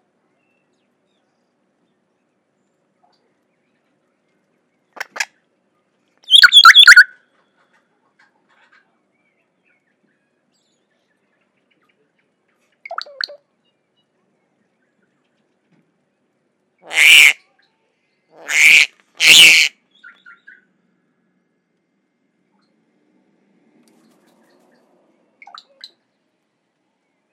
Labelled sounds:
New Zealand Kaka (Nestor meridionalis)
- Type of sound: call